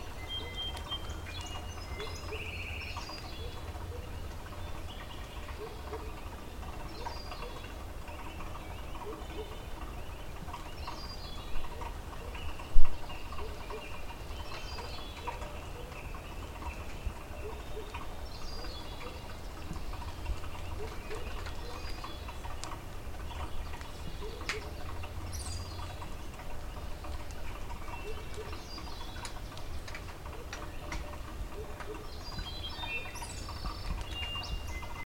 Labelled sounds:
Lesson's Motmot (Momotus lessonii)
- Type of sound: song
- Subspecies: lessonii
- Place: Cusuco National Park, Honduras
- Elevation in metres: 650
- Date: 2016-03-11 06:00
- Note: Two birds calling in cloud pine forest. Constant sound of water drain in foreground